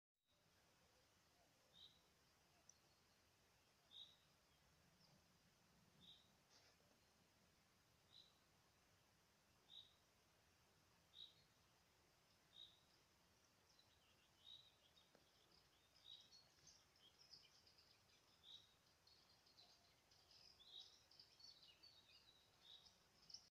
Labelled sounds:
Common Chaffinch (Fringilla coelebs)
- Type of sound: song
- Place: Selva (near Santa Coloma de Farners), Girona, Catalunya, Spain
- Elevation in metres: 140
- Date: 2015-05-29 08:30
- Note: Do you know this species? Thanks